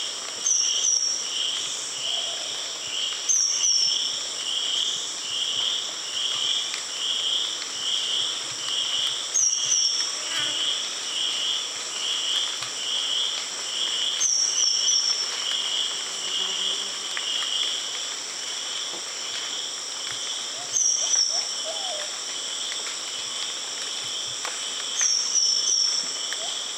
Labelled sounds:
Blue-backed Tanager (Cyanicterus cyanicterus)
- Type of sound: song
- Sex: male
- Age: adult
- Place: Regina, Piste Mataroni, French Guiana
- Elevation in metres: 120
- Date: 2022-11-11 11:00